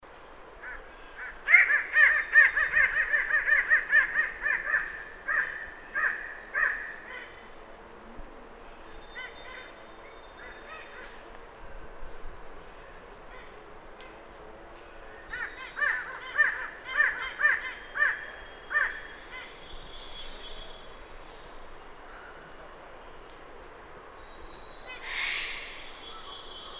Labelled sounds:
Red Bird-of-paradise (Paradisaea rubra)
- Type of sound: call
- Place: Batanta Island, Papua Barat, Indonesia
- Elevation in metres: 30
- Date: 2009-07-22 06:30